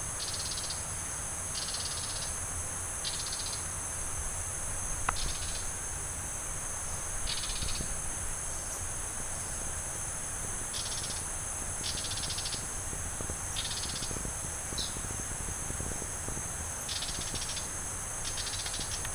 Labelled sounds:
Bay Wren (Cantorchilus nigricapillus)